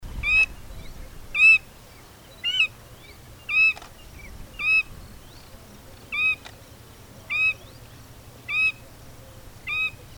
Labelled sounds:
Brown Crake (Zapornia akool)
- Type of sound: call
- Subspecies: akool
- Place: Godhavadar, Amreli, Gujarat, India
- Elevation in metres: 100
- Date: 2014-04-17 05:30